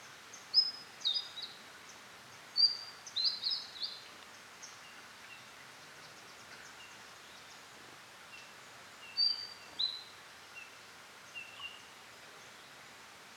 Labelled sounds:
Rufous-gorgeted Flycatcher (Ficedula strophiata)
- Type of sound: song